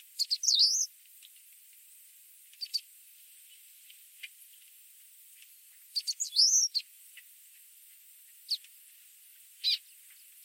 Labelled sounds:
Common Waxbill (Estrilda astrild)
- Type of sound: call